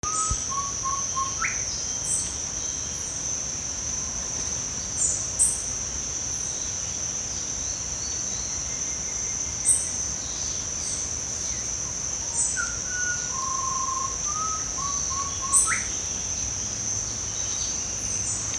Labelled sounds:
Rufous-and-white Wren (Thryophilus rufalbus)
- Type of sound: song
- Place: Finca La Cabaña, San Pedro, Colombia
- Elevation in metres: 1100
- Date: 2018-06-19 16:00